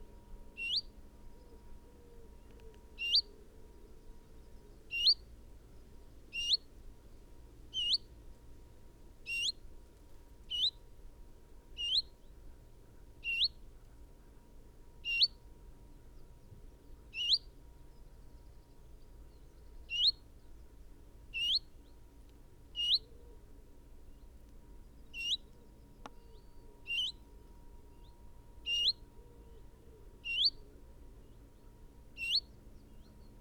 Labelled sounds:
Willow Warbler (Phylloscopus trochilus)
- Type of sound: call